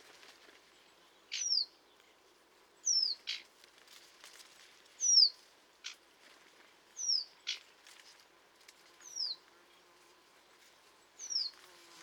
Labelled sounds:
Common Reed Bunting (Emberiza schoeniclus)
- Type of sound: alarm call